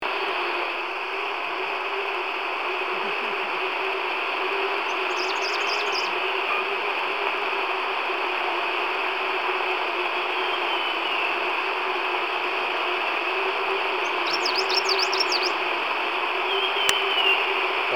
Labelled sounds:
Blyth's Leaf Warbler (Phylloscopus reguloides)
- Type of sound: call
- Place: Kanpetlet (near Nghka), Mindat, Chin State, Myanmar
- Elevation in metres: 2900
- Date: 2017-01-30 08:30